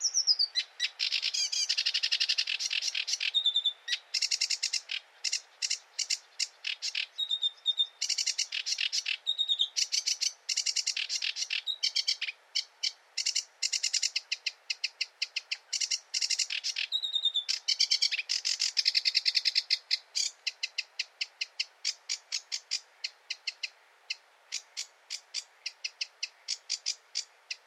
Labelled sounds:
Sedge Warbler (Acrocephalus schoenobaenus)
- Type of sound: song